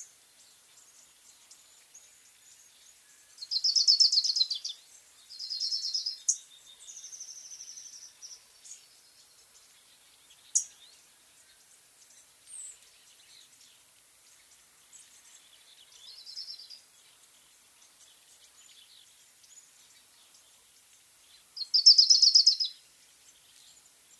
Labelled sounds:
Orange-crowned Warbler (Leiothlypis celata)